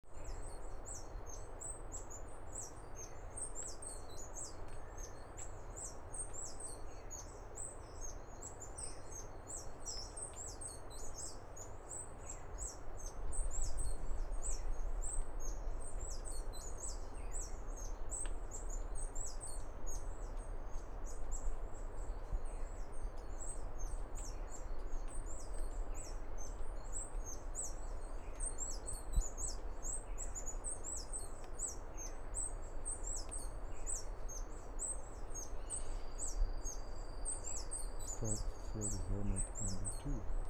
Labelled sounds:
Stripe-throated Hermit (Phaethornis striigularis)
- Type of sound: lekking
- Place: Mindo, Pichincha, Ecuador
- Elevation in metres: 1400
- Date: 2006-10-05